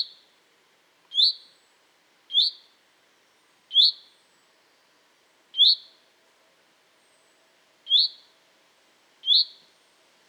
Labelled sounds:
Common Chaffinch (Fringilla coelebs)